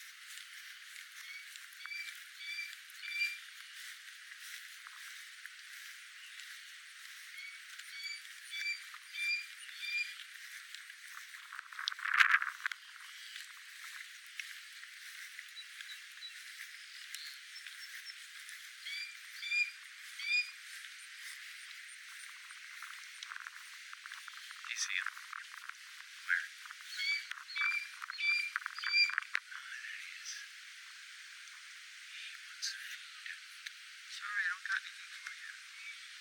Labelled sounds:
Red-tailed Hawk (Buteo jamaicensis)
- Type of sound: Squeal, begging call
- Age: juvenile
- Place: New Jersey (near Clark), Union County, New Jersey, United States
- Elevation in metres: 20
- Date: 2021-07-25 16:00
- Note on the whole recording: Suburban Park